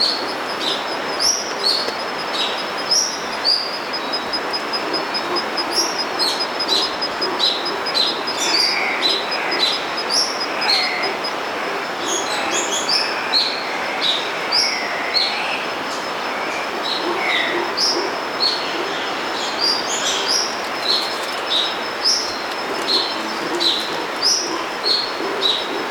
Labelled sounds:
Crested Ant Tanager (Habia cristata)